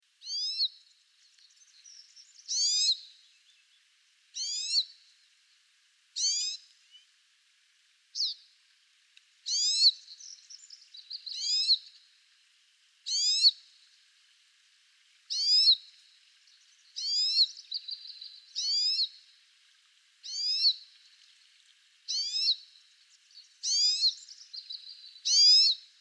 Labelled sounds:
Pine Siskin (Spinus pinus)
- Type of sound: call
- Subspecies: pinus
- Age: adult
- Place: Hannagan Meadow region, Greenlee County, Arizona, United States
- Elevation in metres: 2700
- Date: 2019-05-30 10:50
- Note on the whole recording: single bird calling before going down to drink